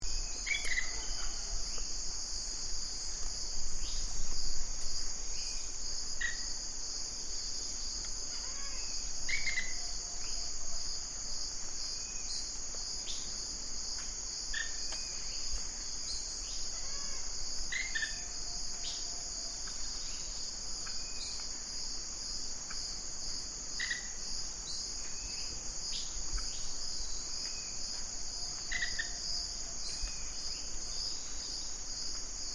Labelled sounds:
Flammulated Bamboo Tyrant (Hemitriccus flammulatus)
- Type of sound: song
- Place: Manu Learning Center, Madre de Dios, Peru
- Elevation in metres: 500
- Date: 2011-06-22 08:06
- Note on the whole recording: spurts of notes. 1 km from the lodge grounds in mixed Guadua bamboo and advanced secondary forest growth